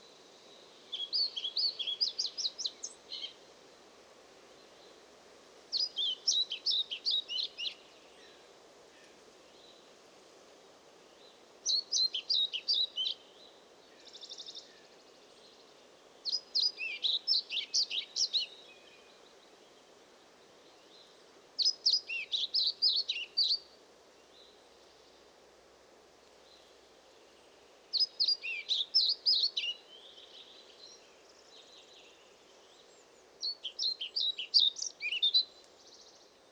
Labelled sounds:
European Pied Flycatcher (Ficedula hypoleuca)
- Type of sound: song